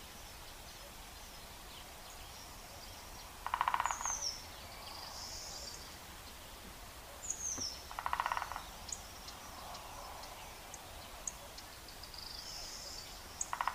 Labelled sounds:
Great Spotted Woodpecker (Dendrocopos major)
- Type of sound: drumming